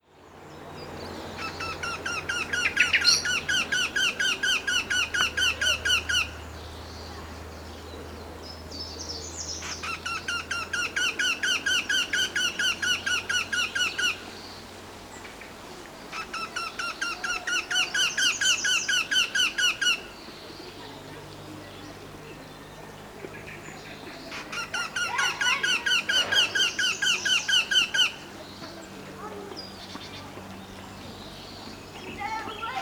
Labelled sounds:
Eurasian Wryneck (Jynx torquilla)
- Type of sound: song
- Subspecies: mauretanica
- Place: Ain Soltane, Ghardimaou, Gouvernorat de Jendouba, Tunisia
- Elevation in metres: 800
- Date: 2015-05-15 07:00